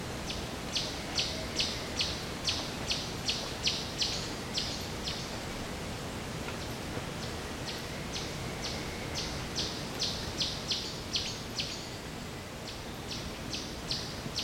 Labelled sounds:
Sparkling Violetear (Colibri coruscans)
- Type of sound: call
- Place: Zona Amortiguación PNN Cueva de los Guacharos, El Diviso, Acevedo, Huila, Colombia
- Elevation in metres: 1950
- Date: 2005-08-18